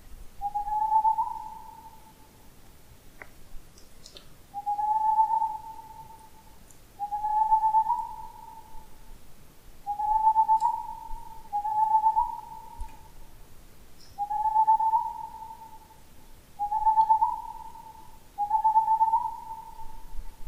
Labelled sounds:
Boreal Owl (Aegolius funereus)
- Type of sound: song